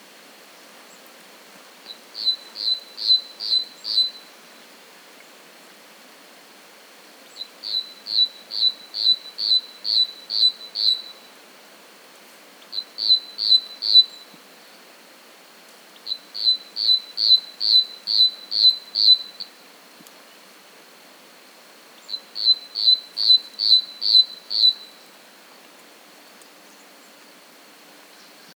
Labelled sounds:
Javan Bush Warbler (Locustella montis)
- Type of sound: song